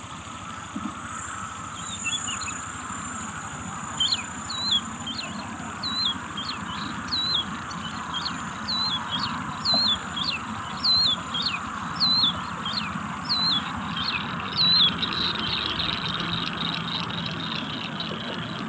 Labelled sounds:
Yellow-throated Longclaw (Macronyx croceus)
- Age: adult
- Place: Jabi Lake, Abuja, Federal Capital Territory, Nigeria
- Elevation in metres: 440
- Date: 2023-01-21 10:00
- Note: Hovering around tall grass, sedge and reed bushes by the Lake. Urban location not far from busy roads